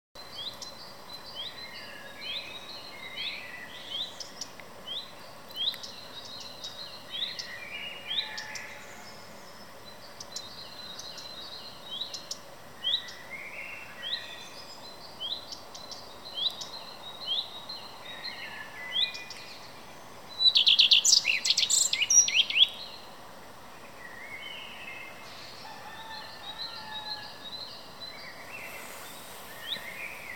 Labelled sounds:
Common Redstart (Phoenicurus phoenicurus)
- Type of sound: call, song
- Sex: male
- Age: adult
- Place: Chalon-sur-Saône, Saône-et-Loire, Bourgogne-Franche-Comté, France
- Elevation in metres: 180
- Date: 2020-04-16 06:00